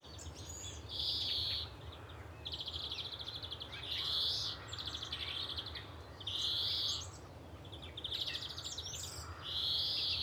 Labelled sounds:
European Greenfinch (Chloris chloris)
- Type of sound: call, song
- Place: Knockabbey, Louth, County Louth, Ireland
- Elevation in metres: 40
- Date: 2023-02-08 08:00
- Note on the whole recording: Many Greenfinch in song and calling at morning roost site